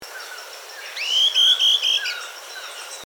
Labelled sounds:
Slaty Becard (Pachyramphus spodiurus)
- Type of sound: song
- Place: Ayampe, Manabi, Ecuador
- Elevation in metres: 50
- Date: 2008-01-15 17:00